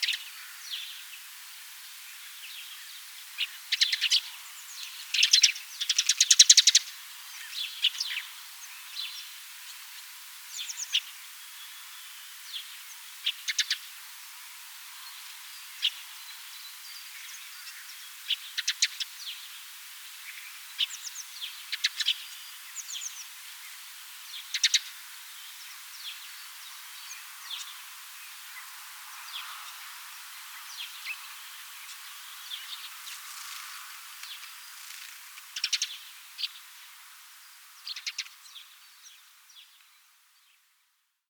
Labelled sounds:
Eurasian Tree Sparrow (Passer montanus)